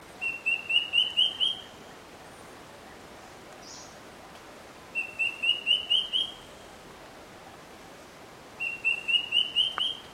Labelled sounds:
Square-tailed Drongo-Cuckoo (Surniculus lugubris)
- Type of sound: call
- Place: Karimganj, Assam, India
- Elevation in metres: 50
- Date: 2016-12-30 08:00
- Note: Bird seen calling from top of tree